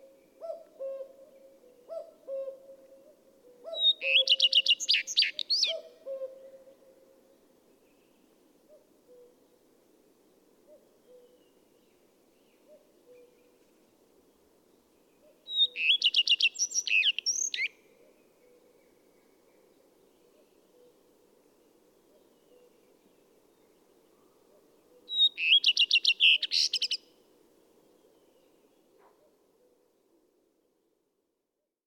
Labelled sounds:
Common Redstart (Phoenicurus phoenicurus)
- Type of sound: song